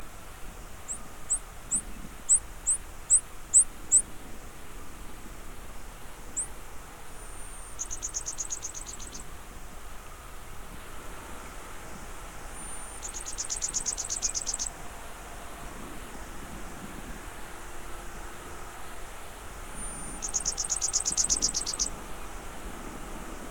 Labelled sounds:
Worthen's Sparrow (Spizella wortheni)
- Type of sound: call, song
- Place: San Juan del Prado area, Nuevo Leon, Mexico
- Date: 2000-05-31 07:00
- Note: ID certainty 100%. (Archiv. tape 101 side B track 55 seq. B)